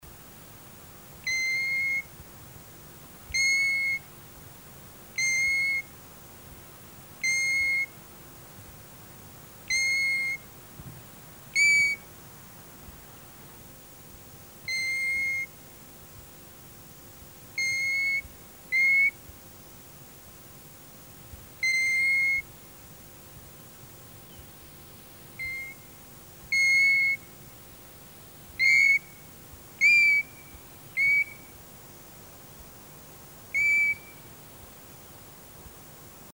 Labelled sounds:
European Golden Plover (Pluvialis apricaria)
- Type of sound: alarm calls by 3 birds on the ground
- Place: Padjelanta, Sweden
- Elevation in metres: 900
- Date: 1982-07-13
- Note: Ref. tape A 66-71